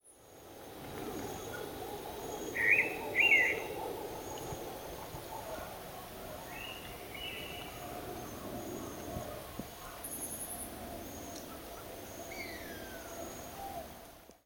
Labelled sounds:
Indian Pitta (Pitta brachyura)
- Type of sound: call
- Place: Ernakulam, Kerala, India
- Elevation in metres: 110
- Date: 2018-01-03 18:30